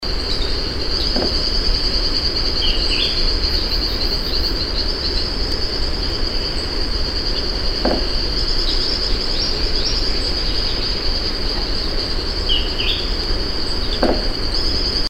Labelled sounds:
Robust Woodpecker (Campephilus robustus)
- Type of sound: double knock
- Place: Serra do Mar State Park. Picinguaba, Brazil
- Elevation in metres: 10
- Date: 2003-11-11 07:01